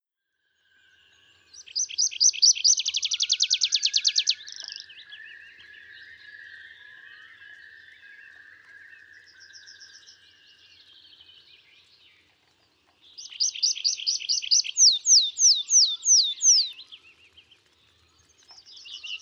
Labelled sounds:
Tree Pipit (Anthus trivialis)
- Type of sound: song
- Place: RC-flygfältet, Vännäs Municipality, Västerbottens län, Sweden
- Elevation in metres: 80
- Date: 2022-05-29 08:00